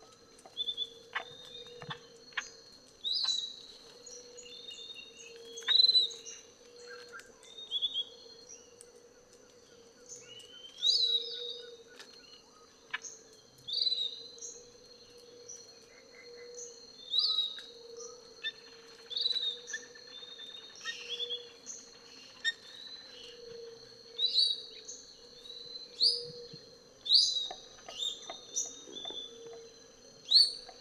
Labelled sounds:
Velvet-fronted Grackle (Lampropsar tanagrinus)